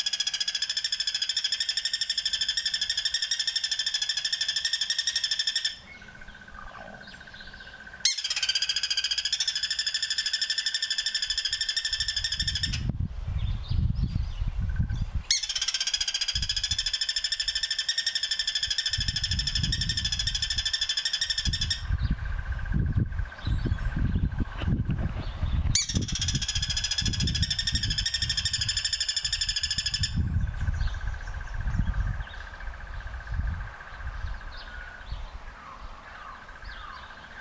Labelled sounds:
Crested Barbet (Trachyphonus vaillantii)
- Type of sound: call